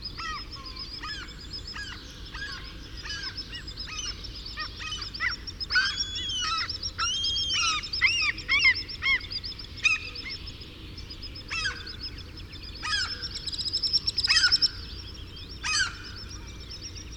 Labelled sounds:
Common Gull (Larus canus)